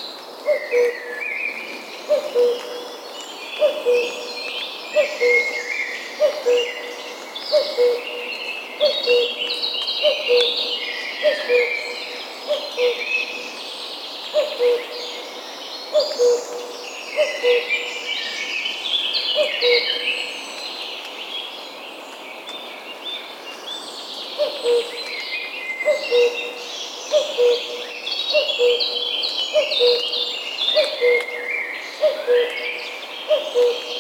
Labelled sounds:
Common Cuckoo (Cuculus canorus)
- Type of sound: song